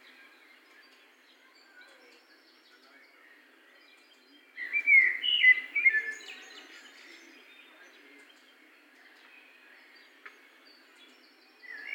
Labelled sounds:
Common Blackbird (Turdus merula)
- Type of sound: song